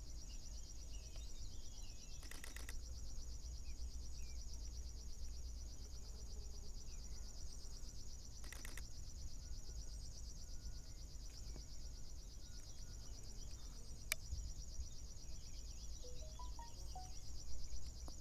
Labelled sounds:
River Warbler (Locustella fluviatilis)
- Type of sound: song